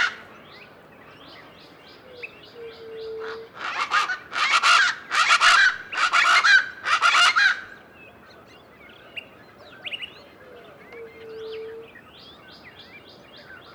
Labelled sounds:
Plain Chachalaca (Ortalis vetula)